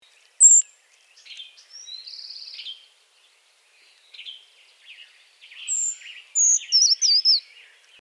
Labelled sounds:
Brown Creeper (Certhia americana)
- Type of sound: song
- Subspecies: albescens
- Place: Reef Campground, Carr Canyon, Cochise Co., Arizona, United States
- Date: 2009-05-21 06:45